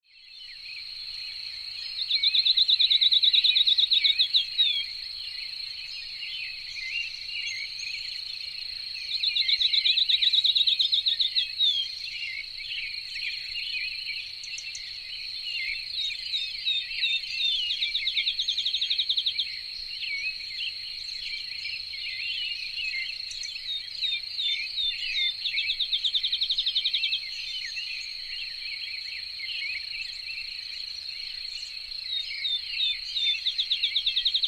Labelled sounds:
Field Sparrow (Spizella pusilla)
- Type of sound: song
- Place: Upper Moreland Township (near Bryn Athyn), Montgomery County, Pennsylvania, United States
- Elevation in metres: 80
- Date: 2012-06-19 04:54
- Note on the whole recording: "dawn" song